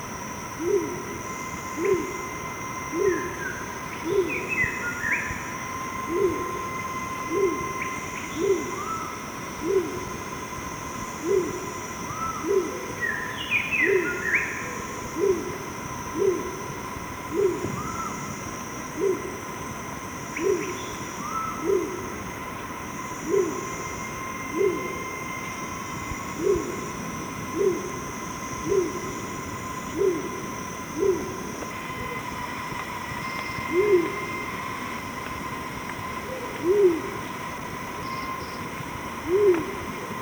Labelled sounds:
Black-chinned Fruit Dove (Ptilinopus leclancheri)
- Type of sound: song
- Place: Pagbilao, Quezon, Calabarzon, Philippines
- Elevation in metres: 170
- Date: 1985-04-14 09:40
- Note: One high up in canopy of tall forest on slope above the road